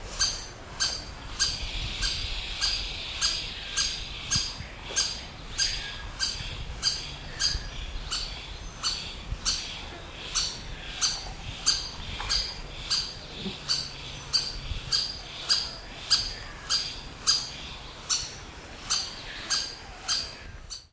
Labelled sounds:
Paradise Jacamar (Galbula dea)
- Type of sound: song
- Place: Rio Grande forest reserve, Bolívar, Venezuela
- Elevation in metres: 160
- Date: 2015-02-03 00:00